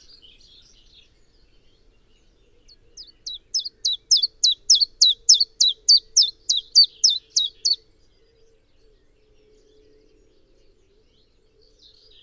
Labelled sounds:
Common Chiffchaff (Phylloscopus collybita)
- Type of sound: call